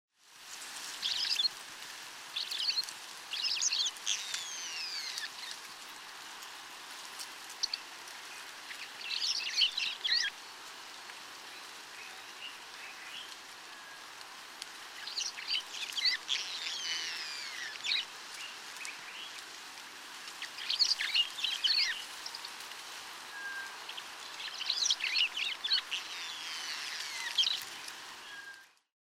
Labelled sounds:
Cuckoo-finch (Anomalospiza imberbis)
- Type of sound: song
- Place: Chiengi area, Luapula province, Zambia
- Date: 2016-09-19 16:30